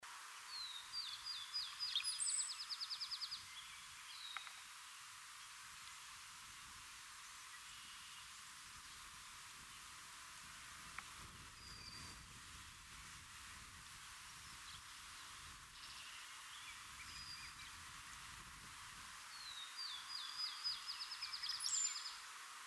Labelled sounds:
Field Sparrow (Spizella pusilla)
- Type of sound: song
- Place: Bald Mountain Park, South RA, Oakland County, MI, United States
- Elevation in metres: 280
- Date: 2016-05-05 12:30